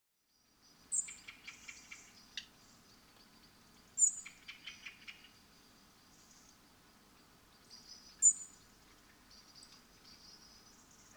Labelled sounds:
European Robin (Erithacus rubecula)
- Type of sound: call
- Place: Cordes-sur-Ciel, Tarn, Occitanie, France
- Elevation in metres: 280
- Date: 2022-11-26 07:30
- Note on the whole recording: High-pass filtered. d100 + stereo esm aom5024